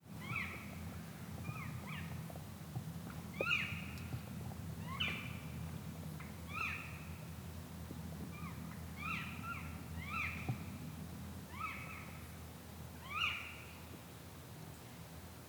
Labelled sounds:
Black Woodpecker (Dryocopus martius)
- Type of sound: call
- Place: Naturpark Stromberg-Heuchelberg, Baden-Württemberg, Germany
- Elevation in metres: 300
- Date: 2019-09-15 19:16
- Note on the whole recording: Mixed (mostly deciduous) forest. High-pass filter 75 Hz 48 dB, 400 Hz 6 dB